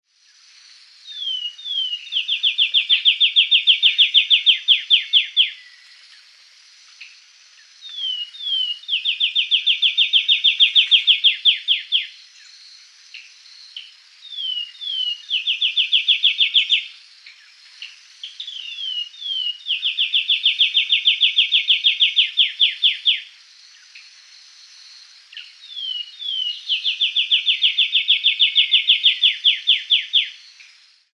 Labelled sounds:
Riverbank Warbler (Myiothlypis rivularis)
- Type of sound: song
- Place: Mbaracayu, Aguara nu, Canindeyu, Paraguay
- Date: 1999-12-12